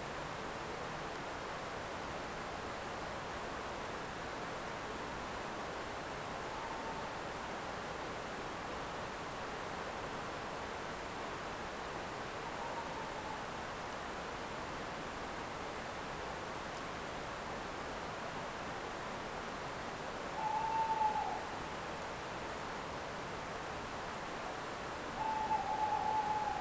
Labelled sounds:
Tawny Owl (Strix aluco)
- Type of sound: song